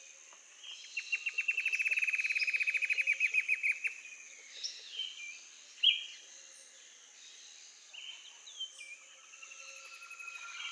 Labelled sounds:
Straight-billed Woodcreeper (Dendroplex picus)
- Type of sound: song
- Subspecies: peruvianus
- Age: adult
- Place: Área Protegida y Reserva Natural Aquicuana, near Riberalta, Bolivia
- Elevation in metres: 140
- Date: 2023-10-20 07:02
- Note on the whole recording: two birds